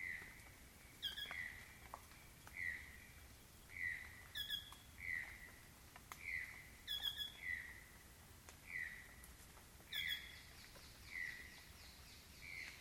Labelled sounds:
Boa Nova Tapaculo (Scytalopus gonzagai)
- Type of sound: call